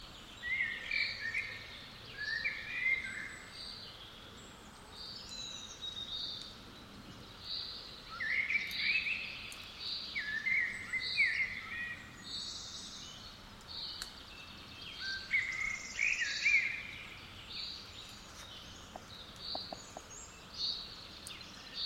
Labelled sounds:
Common Blackbird (Turdus merula)
- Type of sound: song
- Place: Vouillé, Vienne, Nouvelle-Aquitaine, France
- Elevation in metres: 150
- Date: 2018-05-19 08:00
- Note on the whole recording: Mixed forest, deciduous plot